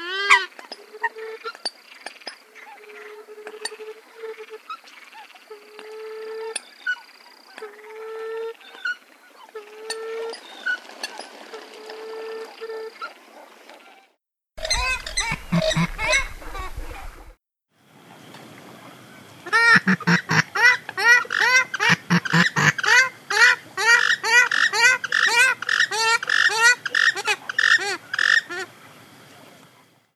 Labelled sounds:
Western Swamphen (Porphyrio porphyrio)